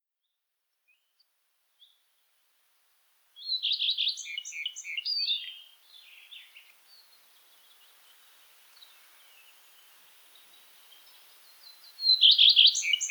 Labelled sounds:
Common Redstart (Phoenicurus phoenicurus)
- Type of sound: song
- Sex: male
- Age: adult
- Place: Tonnetjesdelle, Elspeet, Netherlands
- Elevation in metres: 50
- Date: 2020-04-17 10:12